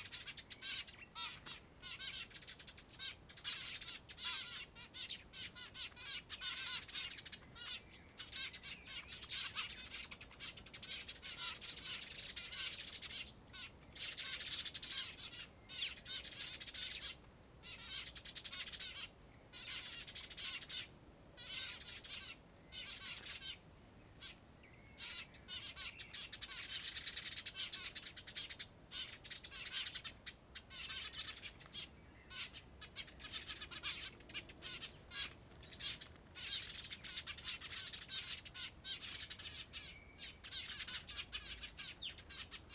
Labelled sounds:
Eurasian Tree Sparrow (Passer montanus)